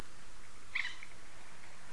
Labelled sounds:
Common Moorhen (Gallinula chloropus)
- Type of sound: call
- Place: Miszkowice (near Bukówka), Kamienna Góra County, Lower Silesian Voivodeship, Poland
- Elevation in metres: 550
- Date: 2020-10-09 15:25